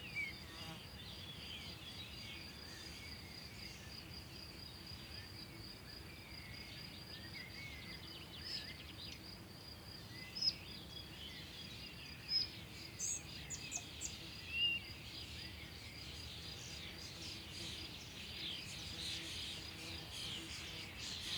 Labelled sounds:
Collared Flycatcher (Ficedula albicollis)